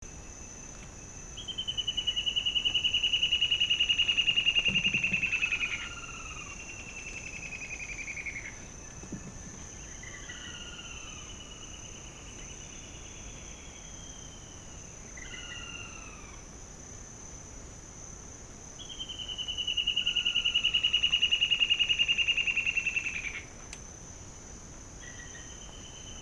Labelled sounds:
White-browed Antbird (Myrmoborus leucophrys)
- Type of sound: song
- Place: Ramal Icuriã, Assis Brasil, Acre, Brazil
- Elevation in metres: 320
- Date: 2013-06-26 06:30